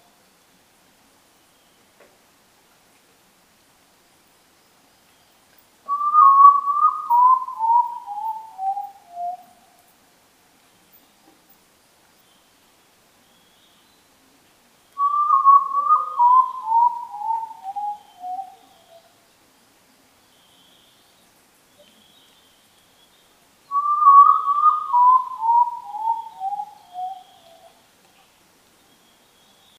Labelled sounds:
Common Potoo (Nyctibius griseus)
- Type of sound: song